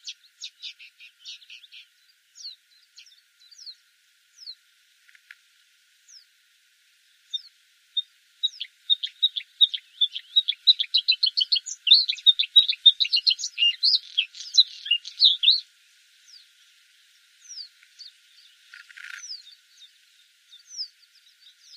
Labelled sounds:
Bluethroat (Luscinia svecica)
- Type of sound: song